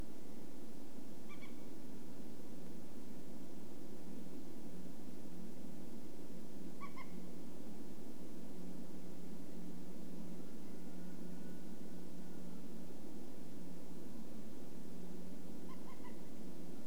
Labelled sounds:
Common Moorhen (Gallinula chloropus)
- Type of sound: nocturnal flight call
- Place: Beaumont-lès-Valence, Drôme, Auvergne-Rhône-Alpes, France
- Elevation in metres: 150
- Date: 2020-03-22 04:05